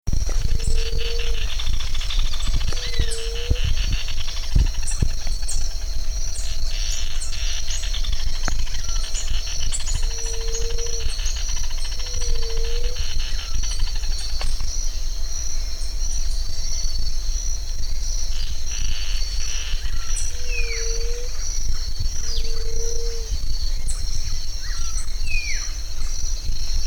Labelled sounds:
White-bellied Spinetail (Mazaria propinqua)
- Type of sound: song
- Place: Explornapo Lodge, Napo River, Loreto, Peru
- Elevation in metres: 200
- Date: 2005-07-22 6:00